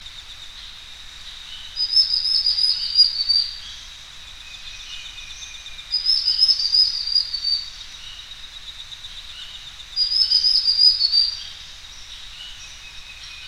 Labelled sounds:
White-bibbed Antbird (Myrmoderus loricatus)